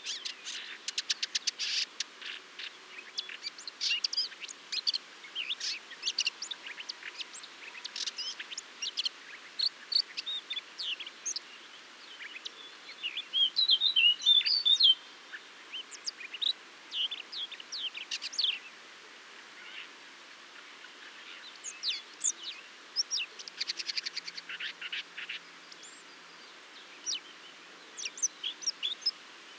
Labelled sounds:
Red-backed Shrike (Lanius collurio)
- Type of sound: song